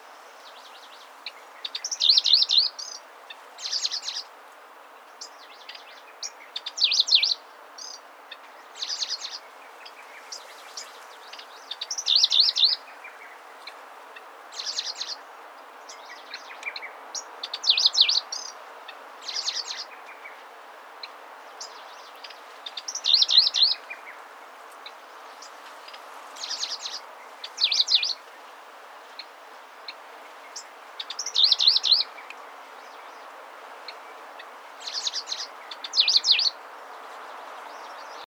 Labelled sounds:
Styan's Grasshopper Warbler (Helopsaltes pleskei)
- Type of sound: song